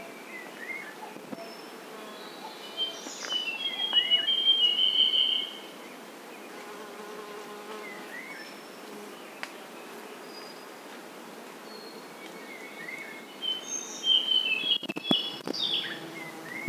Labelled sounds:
Chinese Blue Flycatcher (Cyornis glaucicomans)
- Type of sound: song